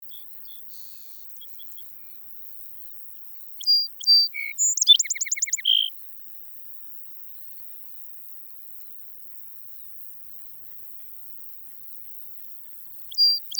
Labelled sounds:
Song Sparrow (Melospiza melodia)
- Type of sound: song
- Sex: male
- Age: adult
- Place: Woodmont Orchard Hollis, Hillsborough County, New Hampshire, United States
- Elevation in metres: 120
- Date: 2020-06-26 10:00